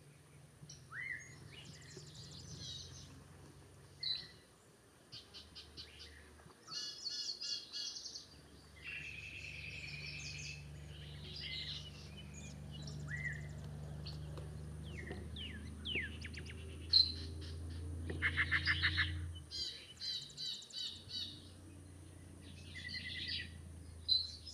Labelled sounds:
Yellow-breasted Chat (Icteria virens)
- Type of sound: song